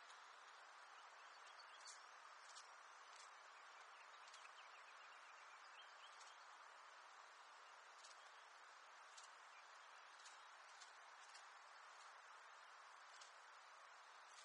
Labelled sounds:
Red Fox Sparrow (Passerella iliaca)
- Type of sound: song